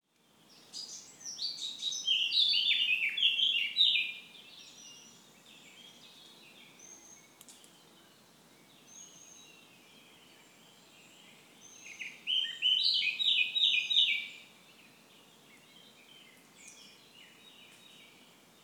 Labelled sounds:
Eurasian Blackcap (Sylvia atricapilla)
- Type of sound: song
- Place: Mazamet, Tarn, Occitanie, France
- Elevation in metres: 1100
- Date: 2021-06-13 06:30